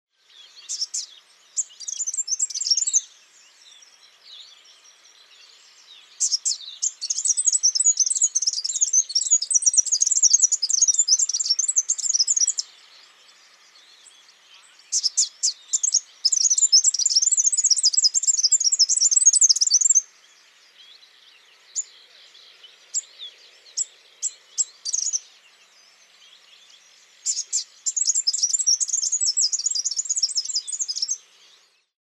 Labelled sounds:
Southern Double-collared Sunbird (Cinnyris chalybeus)
- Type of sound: song
- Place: Kirstenbosch Botanical Garden, Cape Town, Western Cape, South Africa
- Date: 2017-10-02 08:00